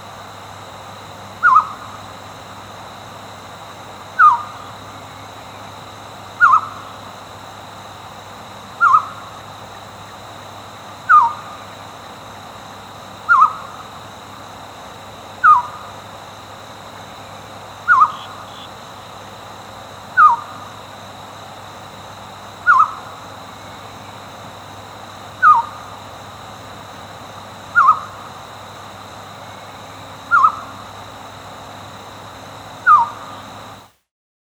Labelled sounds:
New Guinea Friarbird (Philemon novaeguineae)
- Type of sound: dawn song